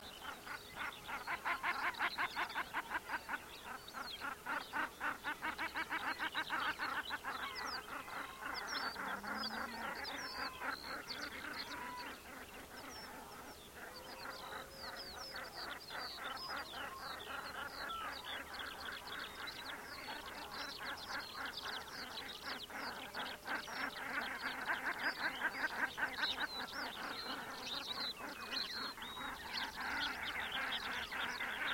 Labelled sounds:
Common Shelduck (Tadorna tadorna)
- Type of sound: call
- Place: Dashinchilen, Bulgan, Mongolia
- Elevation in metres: 950
- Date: 2017-05-29 18:00